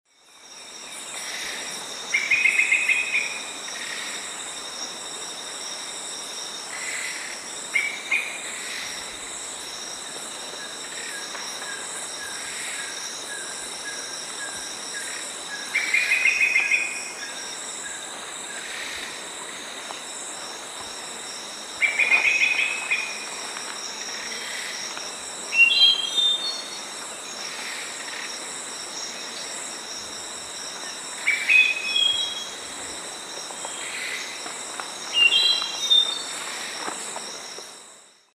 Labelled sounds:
Lawrence's Thrush (Turdus lawrencii)
- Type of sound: call, song
- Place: Napo: 'Gareno (Guaponi) Lodge', Ecuador
- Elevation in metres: 480